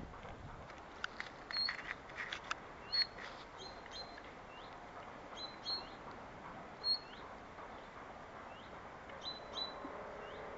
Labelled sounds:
Great Tit (Parus major)
- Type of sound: call